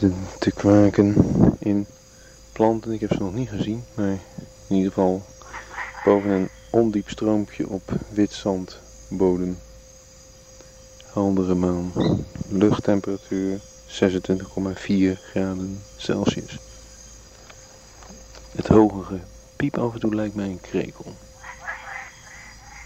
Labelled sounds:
Boana raniceps